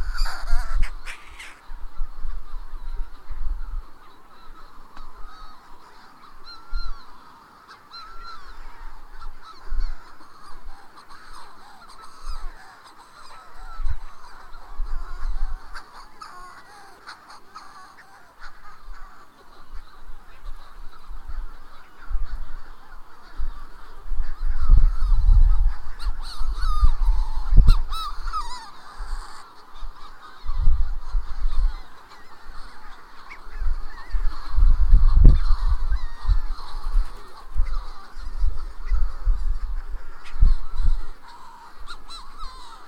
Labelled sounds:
Manx Shearwater (Puffinus puffinus)